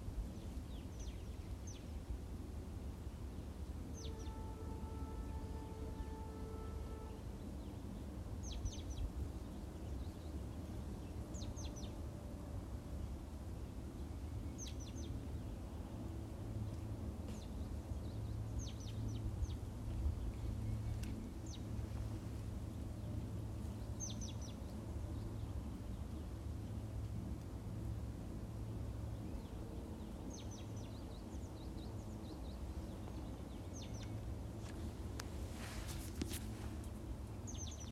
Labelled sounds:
Mountain Bulbul (Ixos mcclellandii)
- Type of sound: call